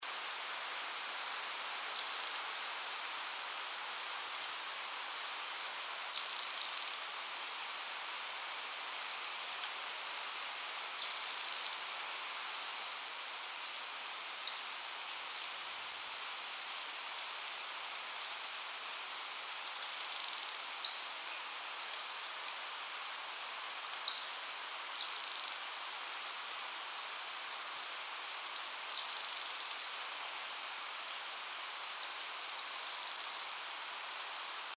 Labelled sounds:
Cinnamon Flycatcher (Pyrrhomyias cinnamomeus)
- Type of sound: song
- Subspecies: pyrrhopterus
- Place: Finca La Carbonera (canon del rio Toche), Tolima, Colombia
- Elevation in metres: 2800
- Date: 1998-06-20 12:58